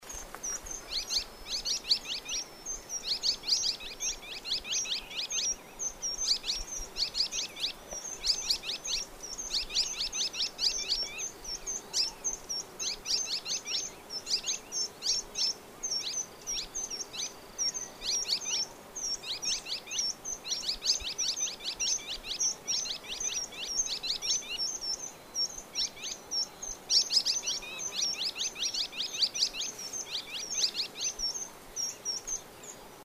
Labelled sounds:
Taiwan Yuhina (Yuhina brunneiceps)
- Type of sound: call
- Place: Alishan Township, Chiayi County, Taiwan Province, Taiwan
- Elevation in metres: 2700
- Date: 2015-06-15 07:29